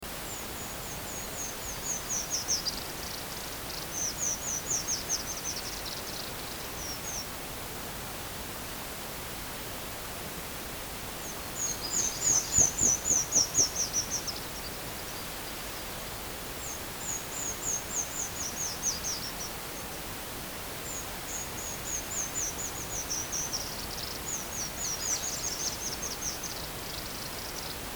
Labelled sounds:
Stripe-throated Jery (Neomixis striatigula)
- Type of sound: song
- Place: Ifaty area, Moramora bungalow complex, Madagascar
- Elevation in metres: 10
- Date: 1991-10-13